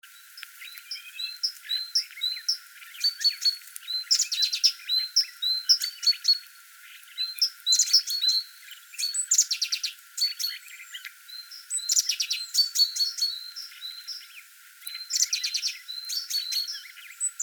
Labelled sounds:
Great Tit (Parus major)
- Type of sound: call, song
- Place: Cheboksary, gorod Cheboksary, Chuvashskaya Respublika, Russian Federation
- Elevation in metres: 70
- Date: 2014-03-27 10:30